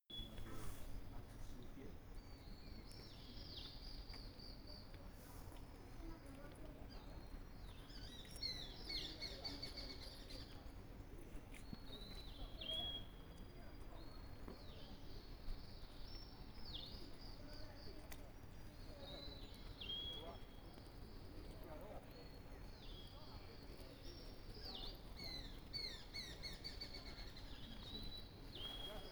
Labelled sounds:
Besra (Accipiter virgatus)
- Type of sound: call
- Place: Sun-Link-Sea Forest and Nature Resort, Zhushan Township, Nantou County, Taiwan
- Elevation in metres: 1800
- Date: 2023-10-15 06:23
- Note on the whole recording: 不確定是松雀鷹? 還是小卷尾? 錄音地點在杉林溪主題會館附近